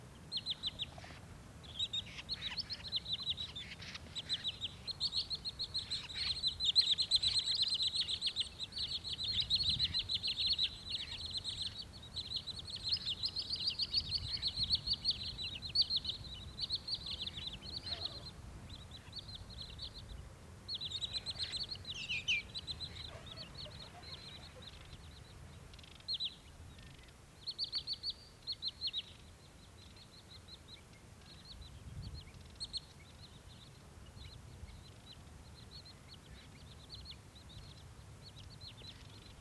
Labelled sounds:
Wood Sandpiper (Tringa glareola)
- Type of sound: flight call
- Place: Gmina Krzywiń (near Jerka), Kościan County, Greater Poland Voivodeship, Poland
- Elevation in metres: 70
- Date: 2021-08-10 10:34